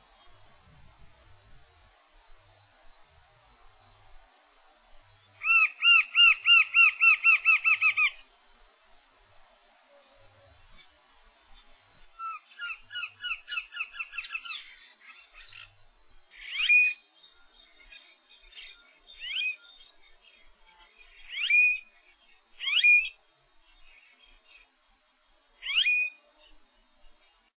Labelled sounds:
Rufous-capped Antshrike (Thamnophilus ruficapillus)